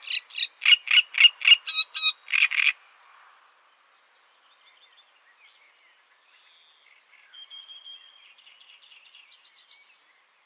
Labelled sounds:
Great Reed Warbler (Acrocephalus arundinaceus)
- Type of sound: song